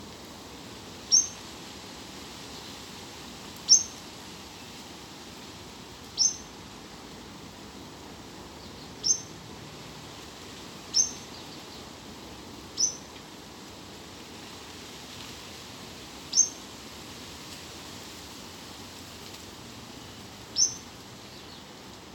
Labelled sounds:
Arafura Fantail (Rhipidura dryas)
- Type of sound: call
- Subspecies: dryas
- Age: adult
- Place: Moth Block (Casuarina Coastal Reserve Land Care Group) (near Tiwi), Darwin Municipality, Northern Territory, Australia
- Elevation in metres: 10
- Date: 2021-09-07 07:45